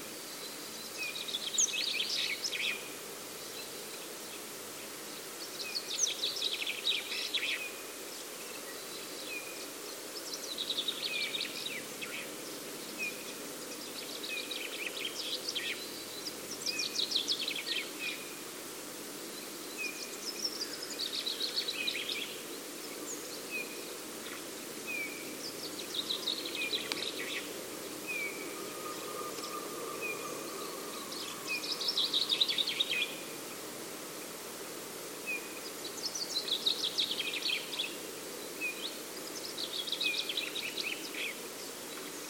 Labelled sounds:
Common Chaffinch (Fringilla coelebs)
- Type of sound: song